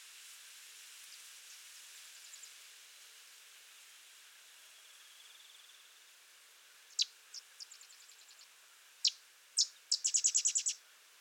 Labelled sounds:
Sedge Wren (Cistothorus stellaris)
- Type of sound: song